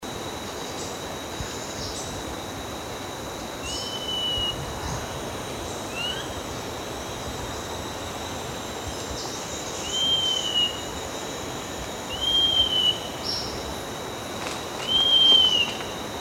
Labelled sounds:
Tawny-crowned Greenlet (Tunchiornis ochraceiceps)
- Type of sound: song
- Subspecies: ferrugineifrons
- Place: Napo: 3 km NW Guagua Sumaco, Ecuador
- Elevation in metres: 1100
- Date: 2005-09-28 07:25